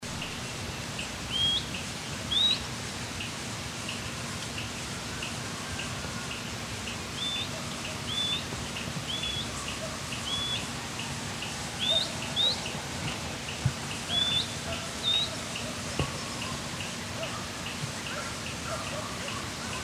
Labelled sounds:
Streak-throated Bush Tyrant (Myiotheretes striaticollis)
- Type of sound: call, chase call
- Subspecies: striaticollis
- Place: Azuay: se-slope Cerro Quillotuñi, Ecuador
- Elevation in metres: 2600
- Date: 1998-11-13 05:45